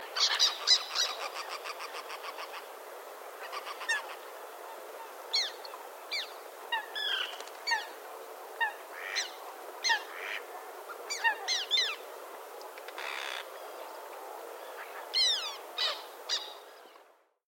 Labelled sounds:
Black Tern (Chlidonias niger)
- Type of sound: call, flight call
- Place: Chablais de Cudrefin, VD, Switzerland
- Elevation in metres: 420
- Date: 2016-05-10 10:00